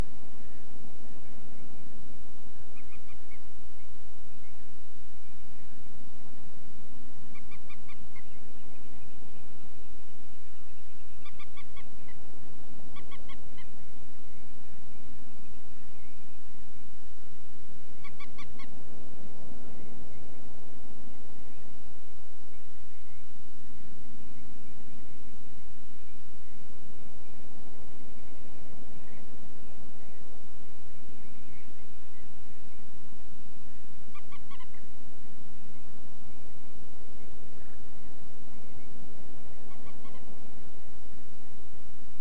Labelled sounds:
Common Moorhen (Gallinula chloropus)
- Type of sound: nocturnal flight call
- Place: Tacumshane, Wexford, County Wexford, Ireland
- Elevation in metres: 0
- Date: 2022-04-20 02:00